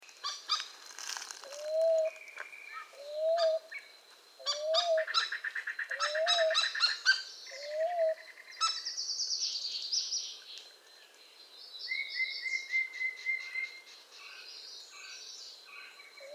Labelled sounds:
Common Ground Dove (Columbina passerina)
- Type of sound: song
- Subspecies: pallescens
- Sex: male
- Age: adult
- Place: San Bernardino National Wildlife Refuge, Cochise County, Arizona, United States
- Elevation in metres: 1100
- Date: 2019-05-28 08:37
- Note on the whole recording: singing from an exposed perch 10 m up on a dead lower branch of a live cottonwood; good recording of the ground-dove from which the background species could be filtered easily if needed